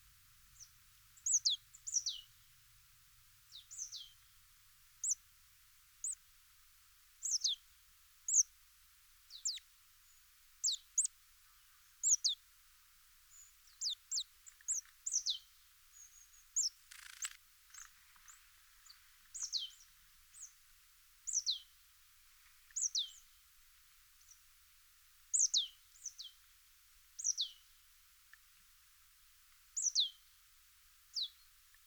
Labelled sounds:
Marsh Tit (Poecile palustris)
- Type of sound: call